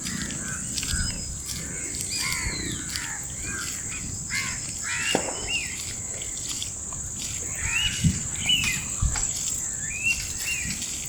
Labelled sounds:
Indian Pitta (Pitta brachyura)
- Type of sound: call
- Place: IIT Madras, Chennai, Tamil Nadu, India
- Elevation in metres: 10
- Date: 2018-11-07 17:56